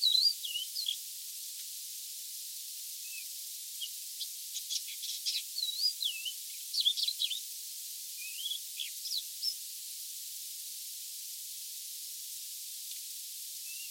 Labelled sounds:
Sabota Lark (Calendulauda sabota)
- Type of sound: song